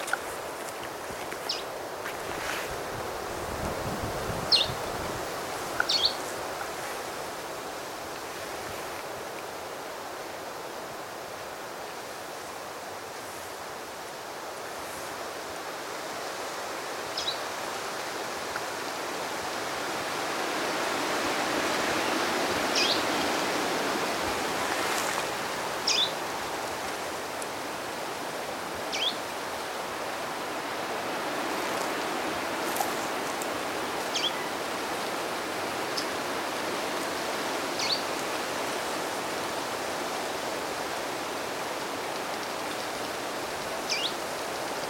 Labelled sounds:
Pallas's Leaf Warbler (Phylloscopus proregulus)
- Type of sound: call
- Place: Castricum, Castricum, Noord-Holland, Netherlands
- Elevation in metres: 0
- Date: 2017-11-12 12:00